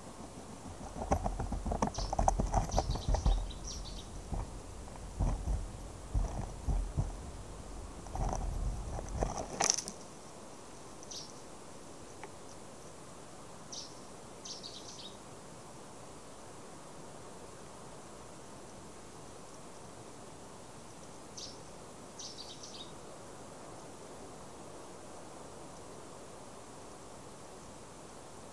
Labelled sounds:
Cetti's Warbler (Cettia cetti)
- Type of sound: song